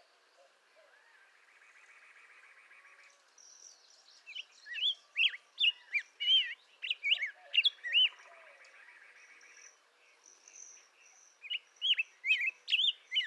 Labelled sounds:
Black-headed Grosbeak (Pheucticus melanocephalus)
- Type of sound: song